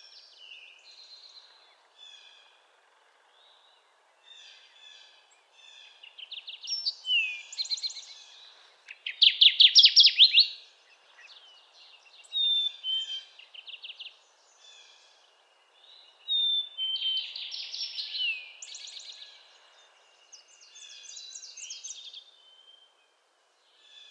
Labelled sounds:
Kirtland's Warbler (Setophaga kirtlandii)
- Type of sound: song